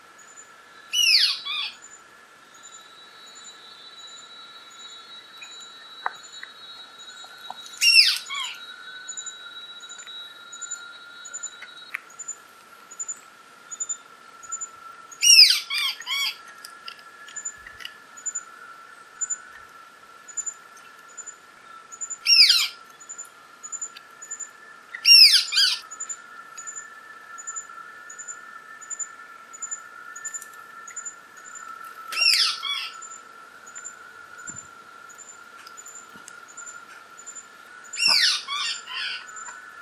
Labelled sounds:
East Amazonian Fire-eye (Pyriglena leuconota)
- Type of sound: call
- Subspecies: pernambucensis
- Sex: female
- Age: adult
- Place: Reserva Biológica de Pedra Talhada, Quebrangulo, Alagoas, Brazil
- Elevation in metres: 600
- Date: 2022-01-10 9:12